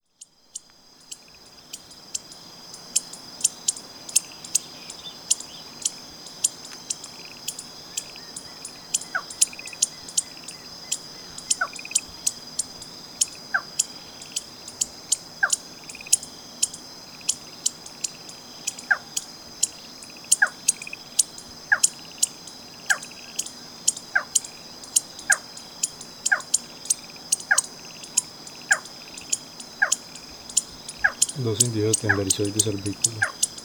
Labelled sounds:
Wedge-tailed Grass Finch (Emberizoides herbicola)
- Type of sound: call
- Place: Antioquia, Municipio de Yarumal, Vereda Corcovado, carretera entre el Alto de Ventanas y el Cedro, Finca Villa Nueva., Colombia
- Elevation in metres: 2100
- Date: 2013-05-24 17:40